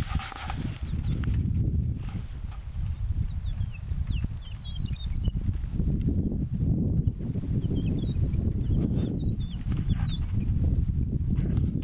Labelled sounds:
Large-billed Lark (Galerida magnirostris)
- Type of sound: call